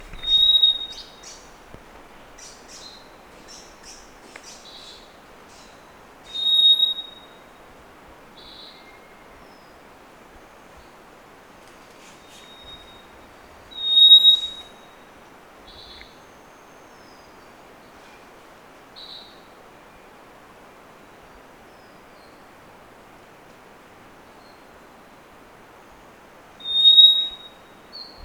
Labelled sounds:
Rufous-throated Solitaire (Myadestes genibarbis)
- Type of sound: song
- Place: Des Cartier Trail, St Lucia
- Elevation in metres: 300
- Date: 2018-12-27 15:00
- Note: Bird perched in a tree 50 feet away. Another solitaire calling in the distant background. No filters applied